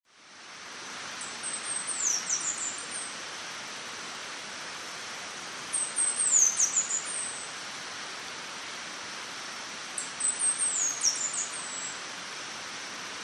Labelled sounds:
Orange-billed Sparrow (Arremon aurantiirostris)
- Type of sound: song
- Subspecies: spectabilis
- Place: Bosque Protector El Paraíso (Gualaquiza - Morona Santiago), Ecuador
- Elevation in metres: 1600
- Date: 2014-04-18 10:00